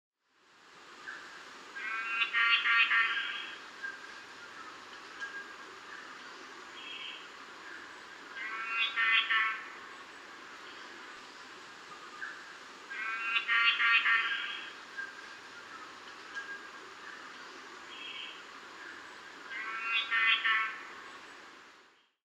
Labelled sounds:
Saffron-crested Tyrant-Manakin (Neopelma chrysocephalum)
- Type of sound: song
- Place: Zanderij, Airport area, Suriname
- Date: 2014-03-14